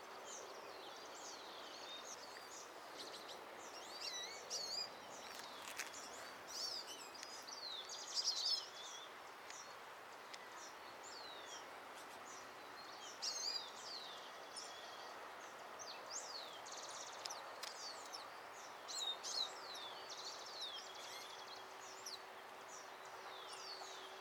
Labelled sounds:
Yellow-bellied Siskin (Spinus xanthogastrus)
- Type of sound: call